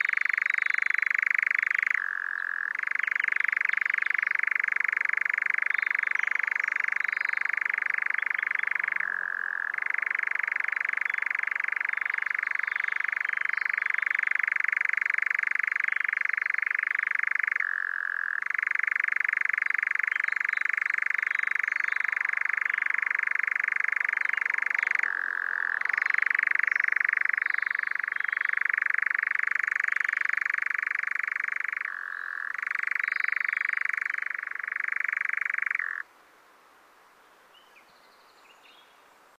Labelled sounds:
European Nightjar (Caprimulgus europaeus)
- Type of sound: song